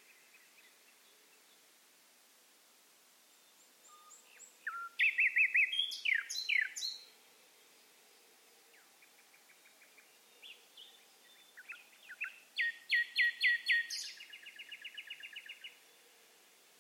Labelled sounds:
Common Nightingale (Luscinia megarhynchos)
- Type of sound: song